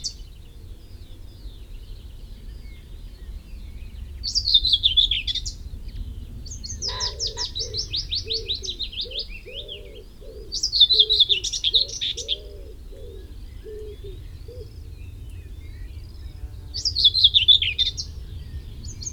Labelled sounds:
Common Whitethroat (Curruca communis)
- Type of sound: song